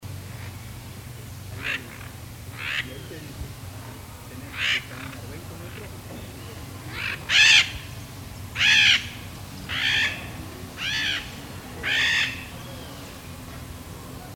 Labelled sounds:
Golden-collared Macaw (Primolius auricollis)
- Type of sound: call
- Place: Jujuy: PN Calilegua (headquarters), Argentina
- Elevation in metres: 480
- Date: 2017-03-02 17:40
- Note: Calls from one of a pair in large garden tree